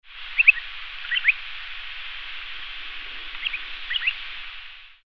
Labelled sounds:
Upland Sandpiper (Bartramia longicauda)
- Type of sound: call
- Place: Susarelli, Reconquista, Santa Fe, Argentina
- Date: 2007-08-01